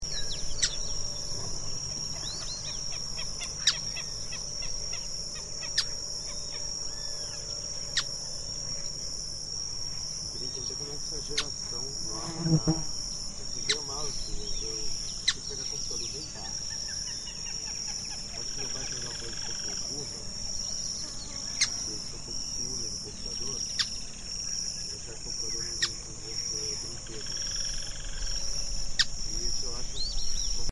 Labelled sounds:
Yellow-chinned Spinetail (Certhiaxis cinnamomeus)
- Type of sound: call
- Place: Reserva Ecológica de Guapi Açu (REGUA), RJ, Brazil
- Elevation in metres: 30
- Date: 2011-11-15 09:10